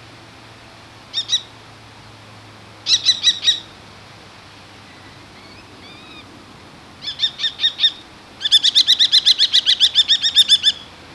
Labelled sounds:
Common Kestrel (Falco tinnunculus)
- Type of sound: call